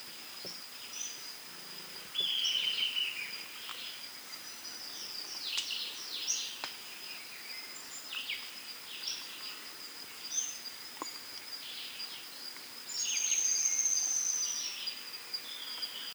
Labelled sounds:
Spotted Piculet (Picumnus pygmaeus)